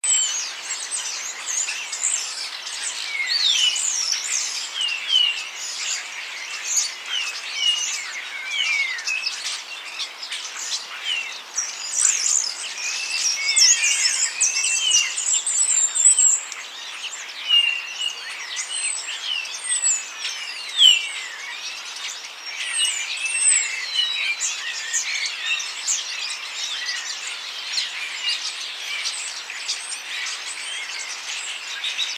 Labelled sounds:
Common Starling (Sturnus vulgaris)
- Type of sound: song
- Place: D, NW, LEV, Opladen. Imbacher Weg, Garten und Gartenbrachen, Germany
- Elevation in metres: 80
- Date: 2020-02-02 16:45